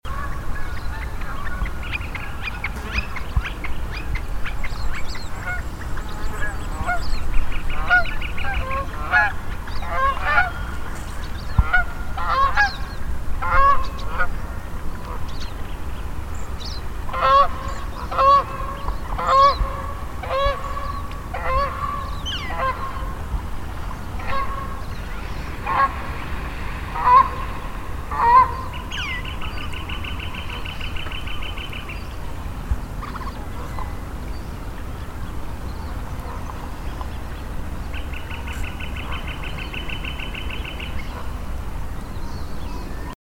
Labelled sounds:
Northern Flicker (Colaptes auratus)
- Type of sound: call, song
- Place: Rocky Point Bird Observatory, Metchosin, Vancouver Island, BC, Canada
- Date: 2012-07-24 08:00